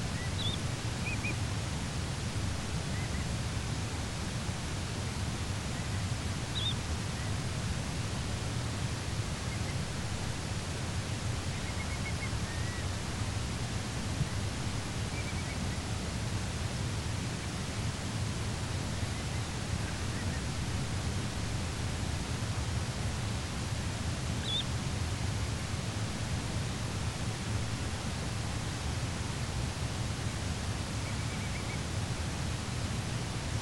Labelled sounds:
Eurasian Whimbrel (Numenius phaeopus)
- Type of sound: nocturnal flight call